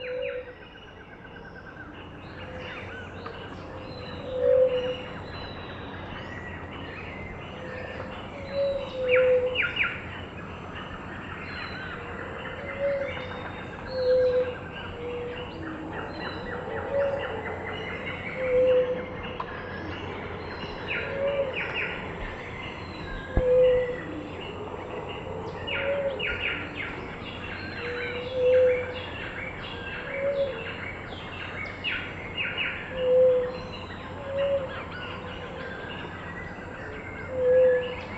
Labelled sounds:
Grey-fronted Dove (Leptotila rufaxilla)
- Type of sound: song
- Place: Finca Altamira, Vereda Guaracuara, San Luis de Palenque, Casanare, Colombia
- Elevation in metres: 170
- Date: 2012-07-14 10:20
- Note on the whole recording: Bosque galeria.Reference:OHMJPLFA1130